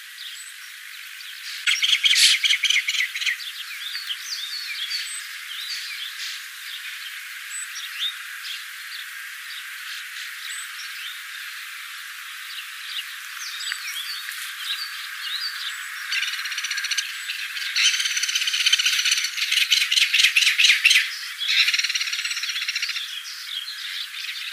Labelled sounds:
Great Spotted Cuckoo (Clamator glandarius)
- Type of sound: call
- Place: La Palme, Aude, Languedoc-Roussillon, France
- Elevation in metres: 60
- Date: 2013-06-07 11:00